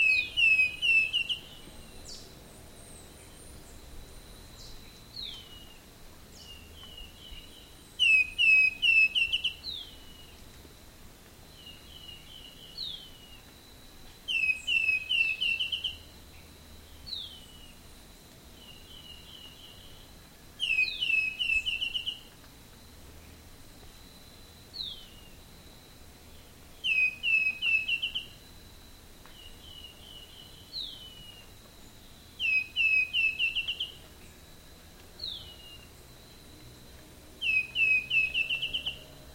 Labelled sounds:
Recurve-billed Bushbird (Clytoctantes alixii)
- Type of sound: song
- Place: Ocaña, Agua de la Virgen, Cerro de la virgen, Norte de Santander, Colombia
- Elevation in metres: 1600
- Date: 2005-07-30 6:02